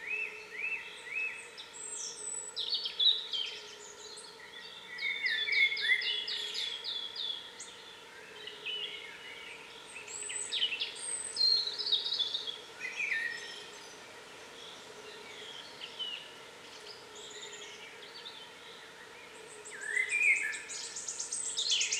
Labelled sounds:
Wood Warbler (Phylloscopus sibilatrix)
- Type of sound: song